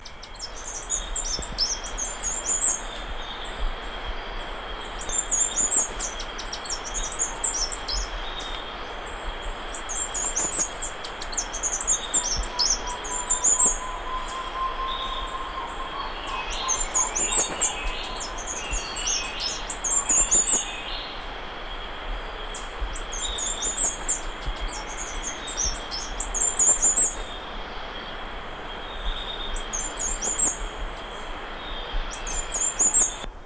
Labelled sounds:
Grey-throated Warbler (Myiothlypis cinereicollis)
- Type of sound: song
- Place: La Azulita road, Merida, Venezuela
- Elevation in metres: 1200
- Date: 1995-02-27 07:40
- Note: ID certainty 100%. (Archiv. tape 15 side B track 16 seq. C)